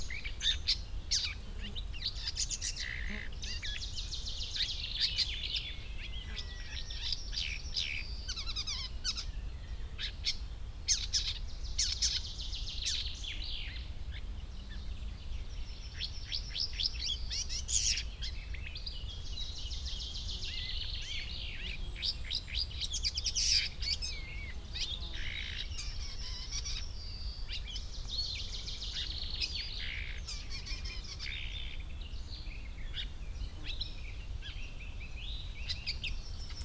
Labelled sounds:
Marsh Warbler (Acrocephalus palustris)
- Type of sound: song
- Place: Lepňa, Stará Morava, Slovakia
- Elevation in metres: 150
- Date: 2012-06-16 8:51